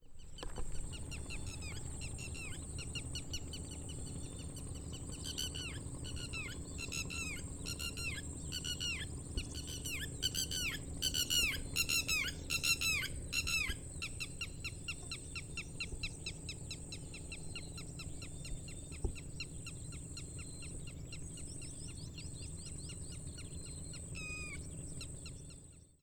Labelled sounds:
Red-wattled Lapwing (Vanellus indicus)
- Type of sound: call, song
- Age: adult
- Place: Yanam, East Godavari, Andhra Pradesh, India
- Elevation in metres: 0
- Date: 2020-02-25 09:30
- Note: Agricultural land, paddy fields. Flight courtship sound